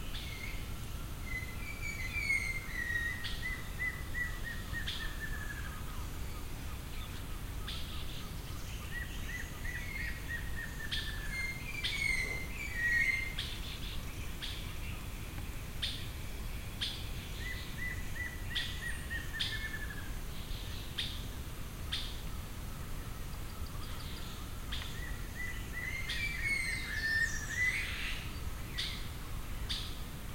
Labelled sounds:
Blue-bellied Parrot (Triclaria malachitacea)
- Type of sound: song
- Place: Parque do Zizo, Sao Paulo State, Brazil
- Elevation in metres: 700
- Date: 2005-11-29 7:20